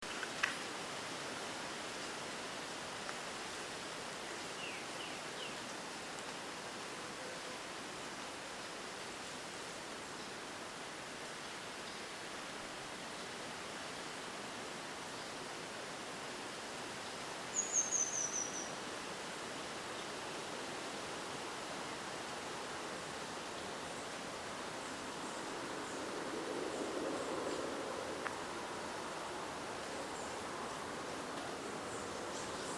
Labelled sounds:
Pin-tailed Manakin (Ilicura militaris)
- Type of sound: song
- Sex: male
- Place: Parque Ecologico Quedas do Rio Bonito, Lavras, Minas Gerais, Brazil
- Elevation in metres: 1100
- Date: 2013-03-30 11:46